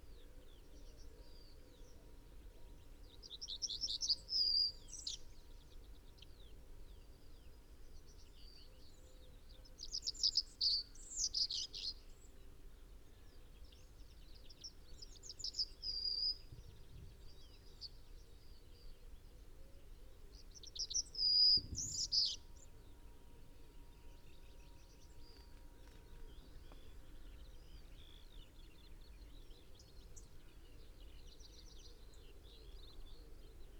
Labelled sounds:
Yellowhammer (Emberiza citrinella)
- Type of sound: song